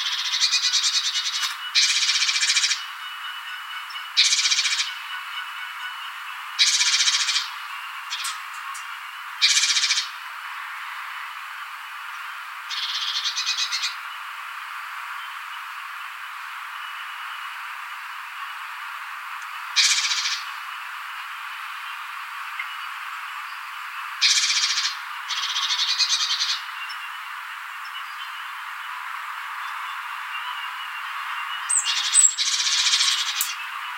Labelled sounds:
Great Tit (Parus major)
- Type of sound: alarm call